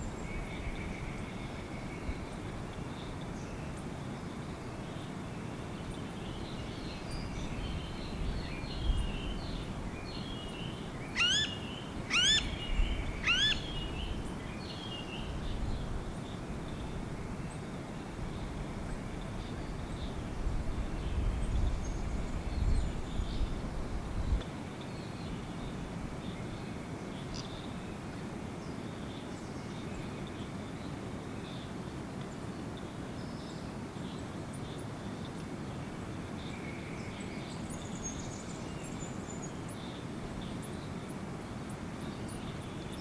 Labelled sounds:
Crimson-mantled Woodpecker (Colaptes rivolii)